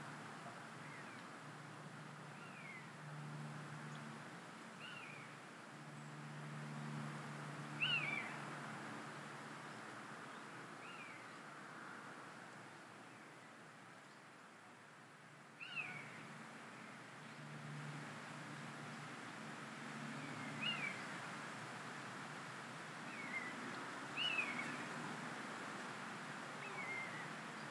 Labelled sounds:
Common Buzzard (Buteo buteo)
- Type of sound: flight call